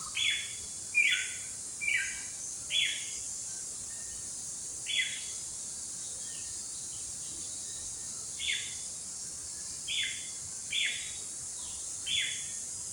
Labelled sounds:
Scarlet-rumped Cacique (Cacicus microrhynchus)
- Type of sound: song